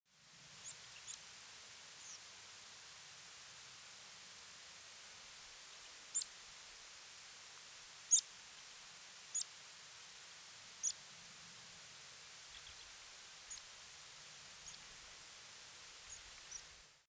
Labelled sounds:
Meadow Pipit (Anthus pratensis)
- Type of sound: flight call
- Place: Trizac, Cantal, Auvergne-Rhône-Alpes, France
- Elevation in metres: 1300
- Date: 2017-09-16 07:40